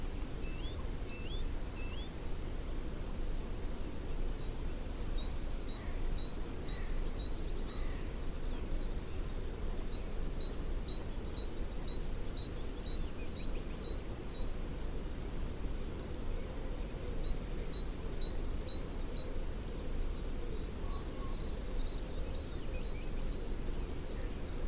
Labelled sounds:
Great Tit (Parus major)
- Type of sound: call
- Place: Ouddorp, Goeree-Overflakkee, Zuid-Holland, Netherlands
- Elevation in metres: 0
- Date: 2020-06-14 05:24
- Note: Tijdens Golden hour na zonsopgang